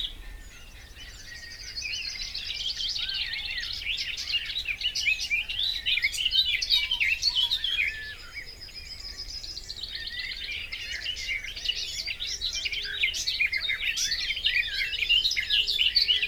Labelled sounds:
Garden Warbler (Sylvia borin)
- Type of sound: song